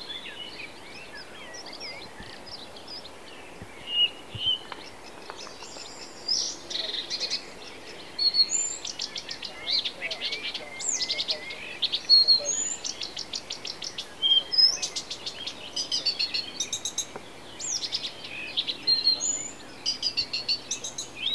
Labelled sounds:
Blyth's Reed Warbler (Acrocephalus dumetorum)